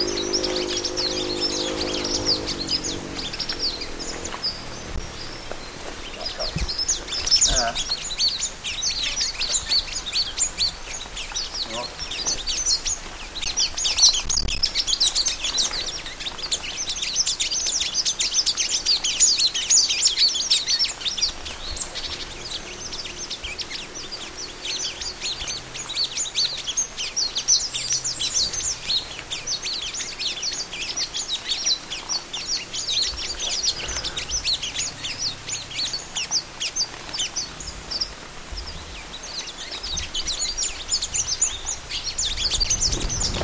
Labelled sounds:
Flame-breasted Sunbird (Cinnyris solaris)